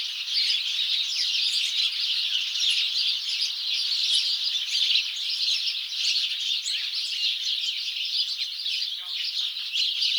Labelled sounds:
House Sparrow (Passer domesticus)